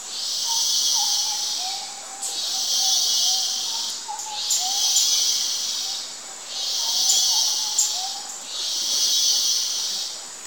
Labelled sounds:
Short-billed Pigeon (Patagioenas nigrirostris)
- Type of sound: song
- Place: Ibe Igar trail, Nusagandi, Panama
- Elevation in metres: 340
- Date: 2019-07-06 07:30
- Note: Multiple individuals